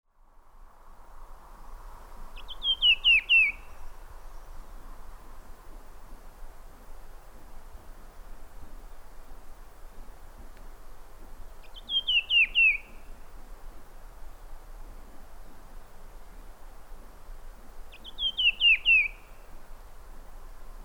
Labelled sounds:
Black-billed Peppershrike (Cyclarhis nigrirostris)
- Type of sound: song
- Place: San Francisco, Putumayo, Colombia
- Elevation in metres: 2100
- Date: 2016-07-16 17:00